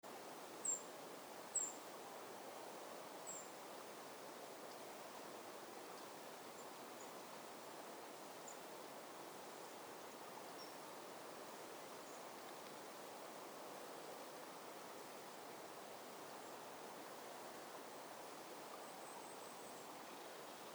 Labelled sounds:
Common Blackbird (Turdus merula)
- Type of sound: alarm call, call
- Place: Bobingen / Schwettinger -in Bayern, Germany
- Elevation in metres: 516
- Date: 2018-11-10